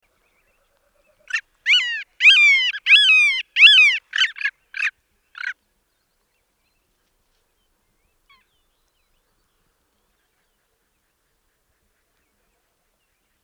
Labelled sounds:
Long-tailed Jaeger (Stercorarius longicaudus)
- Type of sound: call
- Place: Surfbird Mountain, Dempster Highway KM 98, Yukon, Canada
- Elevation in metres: 1200
- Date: 2014-06-06 10:00
- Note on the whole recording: natural vocalization; 'long call' from the same pair as in XC181616